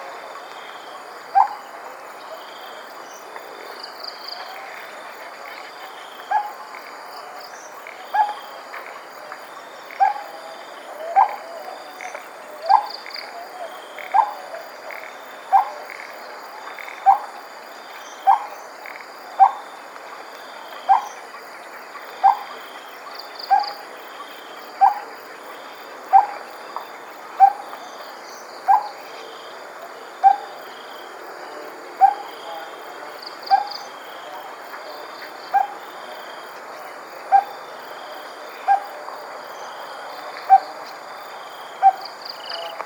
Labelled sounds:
Coppersmith Barbet (Psilopogon haemacephalus)
- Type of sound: call